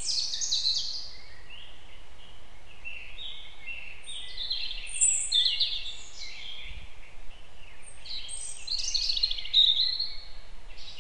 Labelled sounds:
European Robin (Erithacus rubecula)
- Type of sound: song